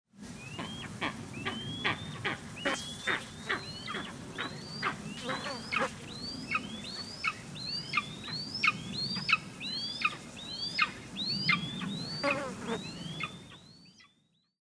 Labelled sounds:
Eastern Imperial Eagle (Aquila heliaca)
- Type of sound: begging call, call, flight call
- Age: adult, juvenile
- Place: Kiskunhalas, Kiskunhalas District, Bács-Kiskun, Hungary
- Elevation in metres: 130
- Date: 2020-08-14 08:00
- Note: Two fledglings begging for food adult - probably male